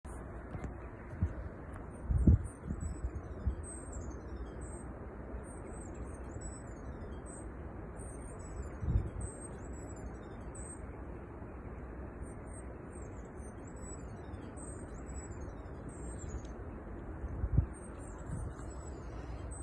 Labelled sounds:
Great Tit (Parus major)
- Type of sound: subsong
- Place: Bodegraven, Bodegraven-Reeuwijk, Zuid-Holland, Netherlands
- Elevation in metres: 0
- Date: 2021-01-25 15:00